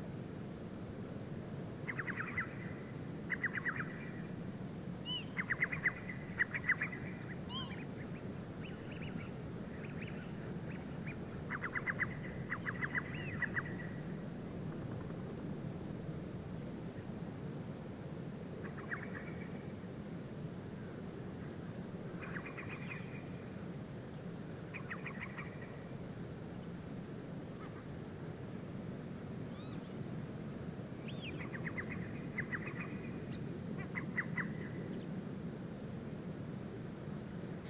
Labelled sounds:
Redwing (Turdus iliacus)
- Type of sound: nocturnal flight call